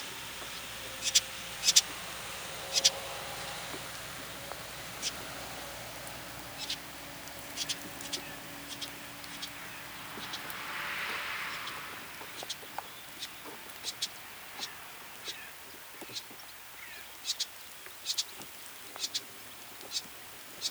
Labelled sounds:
Common Whitethroat (Curruca communis)
- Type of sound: begging call